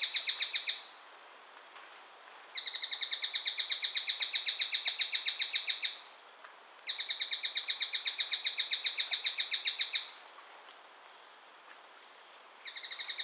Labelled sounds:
Silvery-fronted Tapaculo (Scytalopus argentifrons)